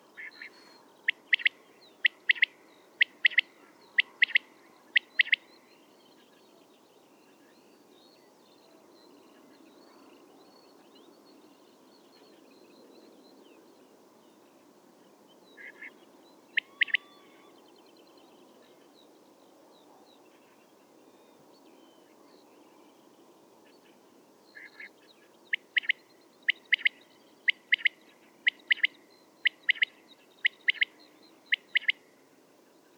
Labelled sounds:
Common Quail (Coturnix coturnix)
- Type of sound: call
- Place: Degernäs, Umeå, Västerbottens län, Sweden
- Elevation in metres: 10
- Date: 2018-05-28 00:00